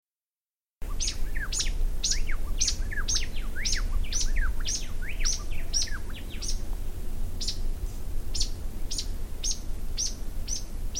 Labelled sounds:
Rufous Wren (Cinnycerthia unirufa)
- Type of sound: call
- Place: Antenna road, Cerro Blanco Reserve, 8km WSW Otavalo, Imbabura Province, Ecuador
- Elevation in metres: 3300
- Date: 2012-01-11 08:14